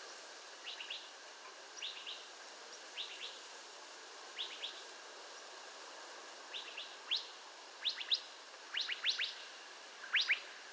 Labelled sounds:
Curve-billed Thrasher (Toxostoma curvirostre)